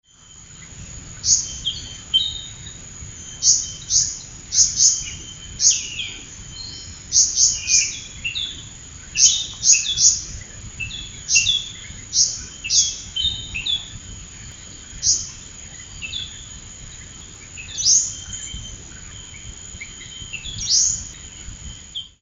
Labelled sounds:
Scarlet-breasted Flowerpecker (Prionochilus thoracicus)
- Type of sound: call
- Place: Upper Maruwai catchment, Central Kalimantan, Indonesia
- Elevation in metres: 300
- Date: 2006-03-07 9:30
- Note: Male calling near nest at edge of clearing in tall kerangas/mixed dipterocarp forest